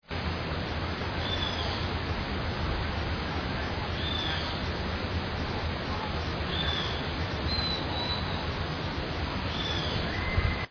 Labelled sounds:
Great Kiskadee (Pitangus sulphuratus)
- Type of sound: song
- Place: Monumento Natural Cerro Maria Lionza, Yaracuy, Venezuela
- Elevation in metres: 300
- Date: 2018-12-06 13:48
- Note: Bosque siempreverde, epoca seca